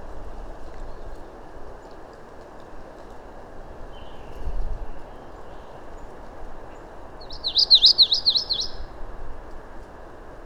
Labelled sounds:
Audubon's Warbler (Setophaga auduboni)
- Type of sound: song